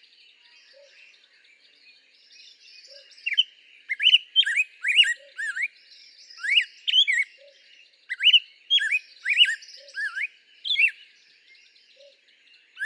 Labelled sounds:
Yellow Grosbeak (Pheucticus chrysopeplus)
- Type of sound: song